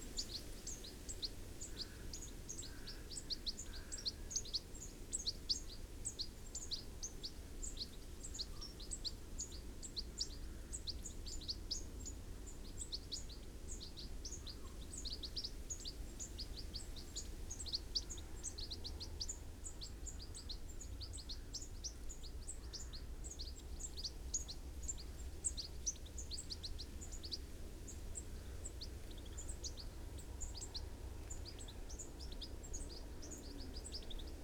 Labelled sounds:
European Goldfinch (Carduelis carduelis)